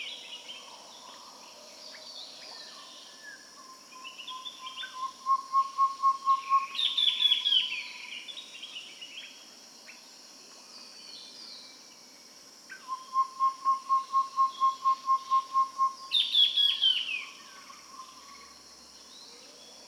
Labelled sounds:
Black-throated Babbler (Stachyris nigricollis)
- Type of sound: song